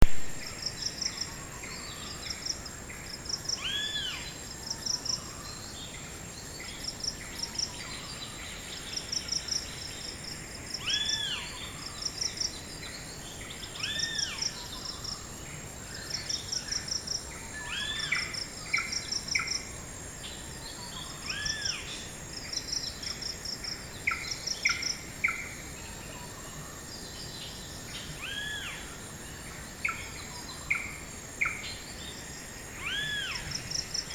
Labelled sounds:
Banded Broadbill (Eurylaimus javanicus)
- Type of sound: call
- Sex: male
- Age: adult
- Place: Tanintharyi, Myeik, Tanintharyi Region, Myanmar
- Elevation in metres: 110
- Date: 2015-06-02 16:30